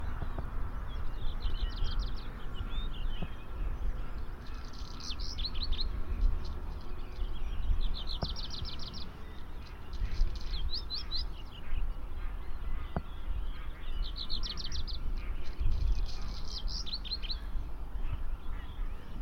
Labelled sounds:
Black Redstart (Phoenicurus ochruros)
- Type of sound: song
- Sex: male
- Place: Gmina Świątki (near Kwiecewo), olsztyński, Warmińsko-Mazurskie, Poland
- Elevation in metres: 110
- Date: 2021-04-10 09:00